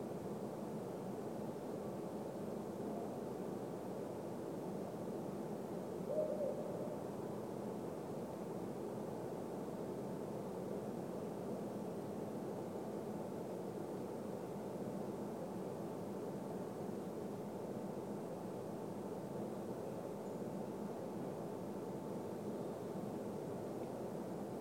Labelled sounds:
Himalayan Owl (Strix nivicolum)
- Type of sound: song